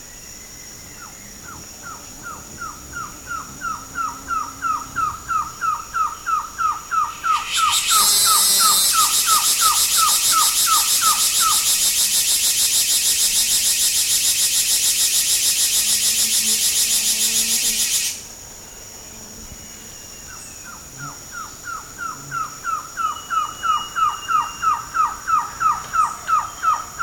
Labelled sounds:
Green-backed Trogon (Trogon viridis)